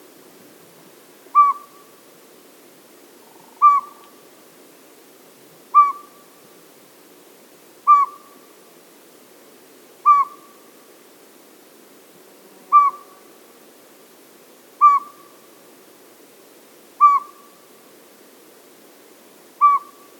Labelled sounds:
Northern Pygmy Owl (Glaucidium californicum)
- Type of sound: call
- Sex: male
- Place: Winston Springs, San Gabriel Mountains, Los Angeles County, California, United States
- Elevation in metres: 2000
- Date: 2019-06-25 20:14
- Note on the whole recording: Recorded at a range of about 10 meters while the bird was perched in a Jeffrey pine. Habitat: open forest on a north-facing slope with white fir, Jeffrey pine, sugar pine, incense cedar, and canyon live oak. Equipment: Sony PCM-M10, Sennheiser ME62, and a Telinga 22 inch parabola hand-held. Edits: trimmed and normalized to -3 dB